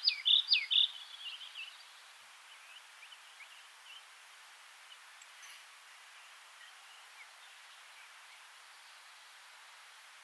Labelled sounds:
European Pied Flycatcher (Ficedula hypoleuca)
- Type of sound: call